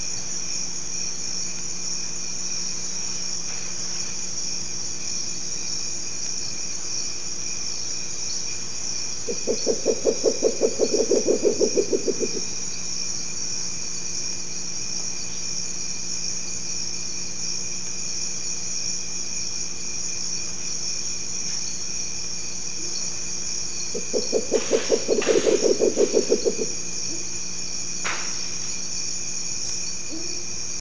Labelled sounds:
Spectacled Owl (Pulsatrix perspicillata)
- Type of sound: song